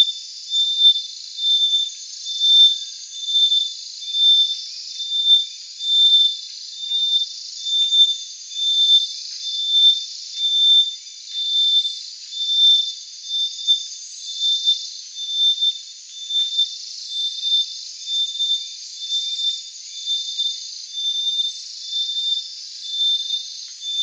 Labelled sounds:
Yellow-breasted Tailorbird (Orthotomus samarensis)